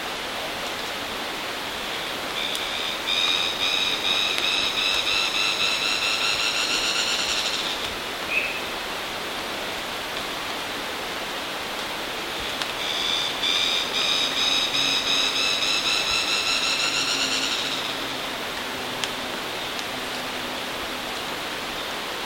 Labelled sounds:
Fire-tufted Barbet (Psilopogon pyrolophus)
- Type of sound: song
- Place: Gede Pangrango National Park, West Java Province, Java, Indonesia
- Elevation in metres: 1700
- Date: 2015-05-09 18:00
- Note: Introduced species (birds from Taman Safari Cisarua?). Several records in this area